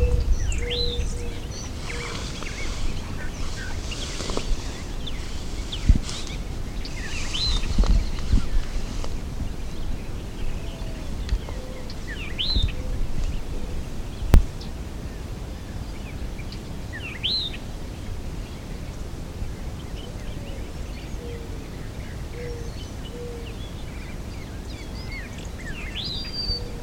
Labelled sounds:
White-eyed Vireo (Vireo griseus)
- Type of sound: song